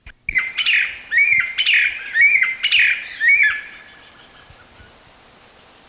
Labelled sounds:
Black Nunbird (Monasa atra)
- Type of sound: song
- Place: Junglaven area, Amazonas, Venezuela
- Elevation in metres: 100
- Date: 1993-11-01
- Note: ID certainty 100%. (Archiv. tape 5 side B track 62 seq. A)